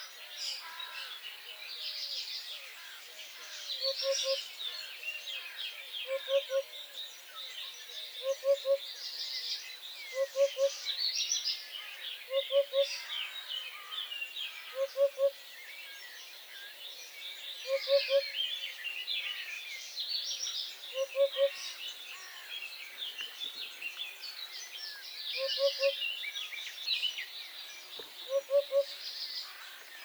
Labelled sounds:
Eurasian Hoopoe (Upupa epops)